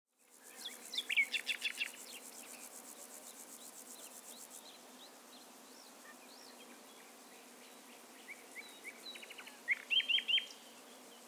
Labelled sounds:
Common Nightingale (Luscinia megarhynchos)
- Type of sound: song
- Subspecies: africana
- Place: Darkesh, Maneh Va Samalqan, North Khorasan Province, Iran
- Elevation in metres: 1200
- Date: 2022-04-29 14:35